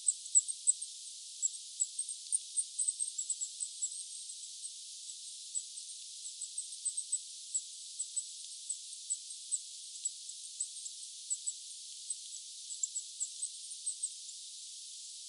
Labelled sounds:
Goldcrest (Regulus regulus)
- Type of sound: call